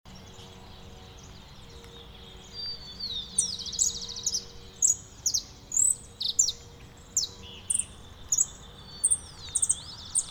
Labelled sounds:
Saffron Finch (Sicalis flaveola)
- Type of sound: Song
- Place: Country Golf Club, Rosario, Santa Fe, Argentina
- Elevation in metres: 50
- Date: 2012-02-11 06:00